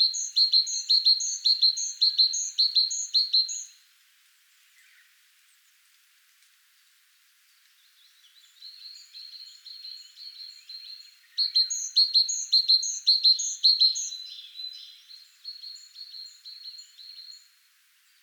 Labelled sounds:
Great Tit (Parus major)
- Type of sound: song